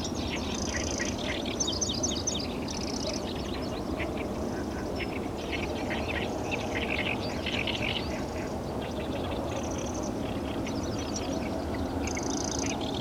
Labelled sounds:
Pallas's Grasshopper Warbler (Helopsaltes certhiola)
- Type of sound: song